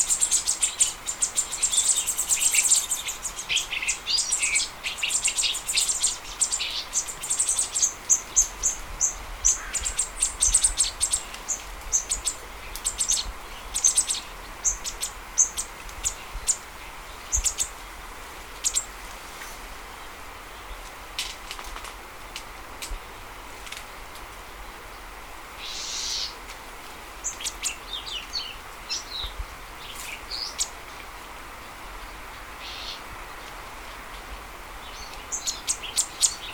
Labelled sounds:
American Yellow Warbler (Setophaga aestiva)
- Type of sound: call